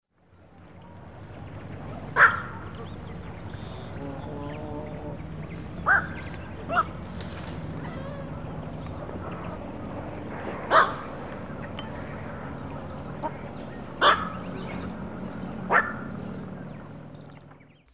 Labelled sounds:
Black-crowned Night Heron (Nycticorax nycticorax)
- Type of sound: call
- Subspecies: hoactli
- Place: Manabí: La Segua marsh (Chone lakes), Ecuador
- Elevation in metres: 20
- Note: Moore et al. 2013: Bird Sounds of Ecuador DVD Perched birds